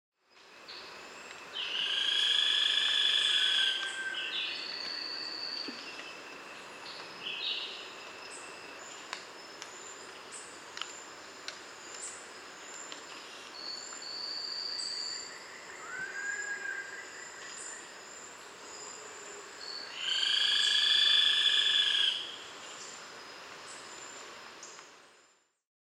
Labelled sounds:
Golden-olive Woodpecker (Colaptes rubiginosus)